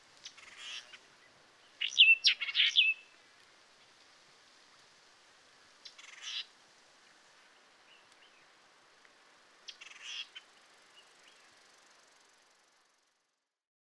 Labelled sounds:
White-winged Black Tit (Melaniparus leucomelas)
- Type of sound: song